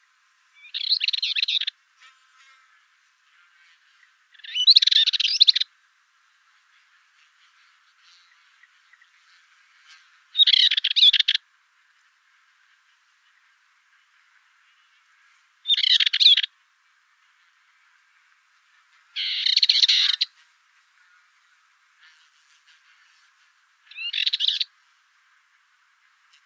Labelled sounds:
Dartford Warbler (Curruca undata)